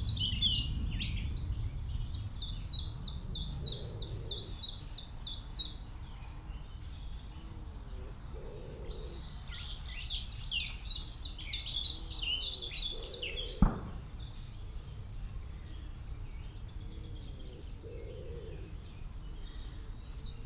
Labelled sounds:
Common Chiffchaff (Phylloscopus collybita)
- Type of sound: song